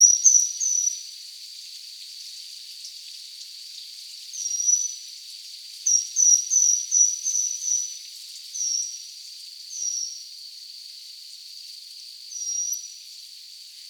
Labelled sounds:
White-crowned Forktail (Enicurus leschenaulti)
- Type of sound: call, flight call
- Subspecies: sinensis
- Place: Jianfengling, Hainan, China
- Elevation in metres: 1000
- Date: 2018-12-07 09:00
- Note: call and flight call